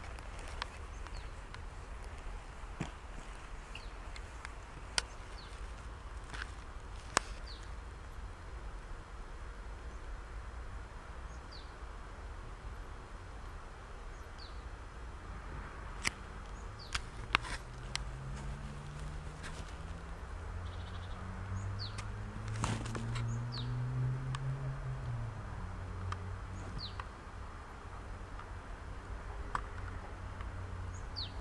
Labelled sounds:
Great Tit (Parus major)